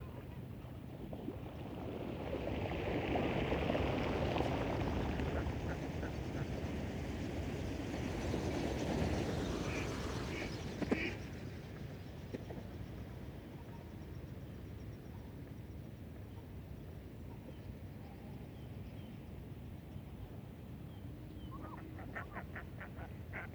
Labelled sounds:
Common Merganser (Mergus merganser)
- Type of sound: flight call
- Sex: female, male
- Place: Great Britain (near Beningbrough), North Yorkshire, England, United Kingdom
- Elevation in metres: 10
- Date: 2022-11-06 06:15
- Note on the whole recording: take off & flight flock 27